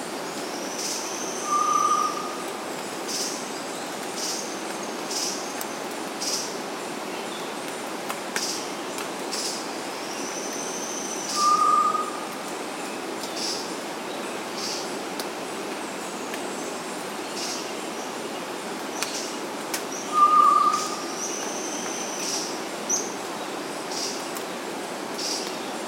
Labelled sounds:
Sharp-tailed Streamcreeper (Lochmias nematura)